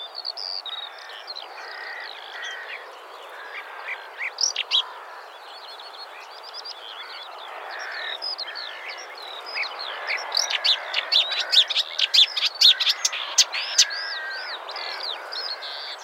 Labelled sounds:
Marsh Warbler (Acrocephalus palustris)
- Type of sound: song